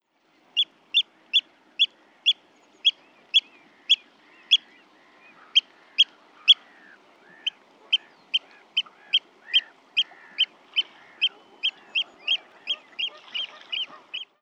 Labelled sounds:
Eurasian Oystercatcher (Haematopus ostralegus)
- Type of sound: flight call
- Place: Vitskärsudden, Västerbottens län, Sweden
- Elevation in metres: 0
- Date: 2022-04-13 07:00